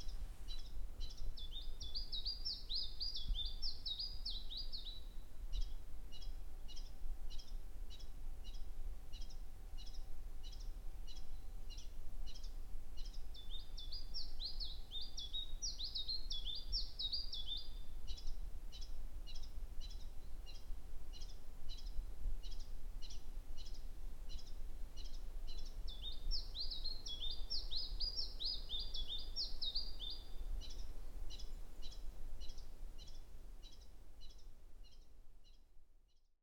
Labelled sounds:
Common Chiffchaff (Phylloscopus collybita)
- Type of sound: song